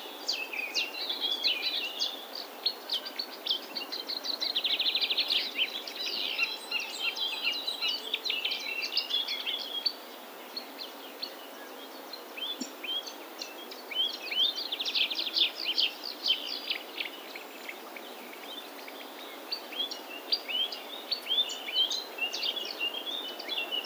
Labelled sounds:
Marsh Warbler (Acrocephalus palustris)